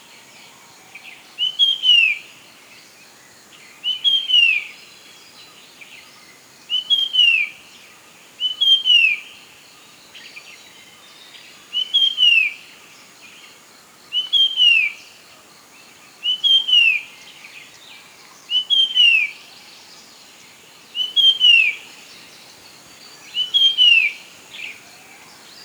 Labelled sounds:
Puff-throated Babbler (Pellorneum ruficeps)
- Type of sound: song